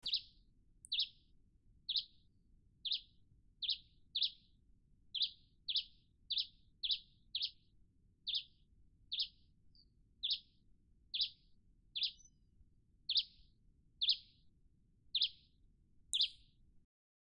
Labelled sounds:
Whistler's Warbler (Phylloscopus whistleri)
- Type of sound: call
- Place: Dehradun, Dehradun, Uttarakhand, India
- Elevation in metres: 600
- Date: 2013-01-02 11:00